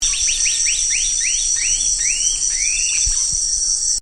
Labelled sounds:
Lunulated Antbird (Oneillornis lunulatus)
- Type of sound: song
- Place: Shiripuno Amazon Lodge, Huaorani reserve, border of Orellana and Pastaza, Ecuador
- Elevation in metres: 210
- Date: 0000-09-25